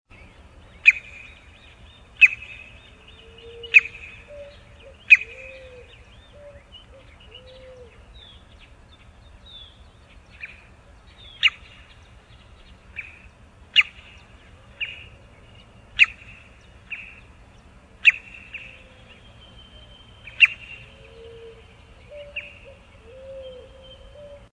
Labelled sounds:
Green-barred Woodpecker (Colaptes melanochloros)
- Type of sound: call
- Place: Estancia La Candelaria, Lobos, Buenos Aires, Argentina
- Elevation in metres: 30
- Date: 1978-04-23 10:00